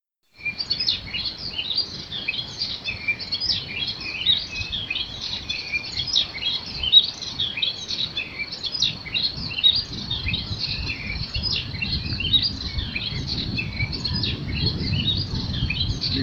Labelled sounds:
Melodious Warbler (Hippolais polyglotta)
- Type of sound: song
- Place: Trissino, Provincia di Vicenza, Veneto, Italy
- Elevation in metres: 120
- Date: 2019-05-25 14:30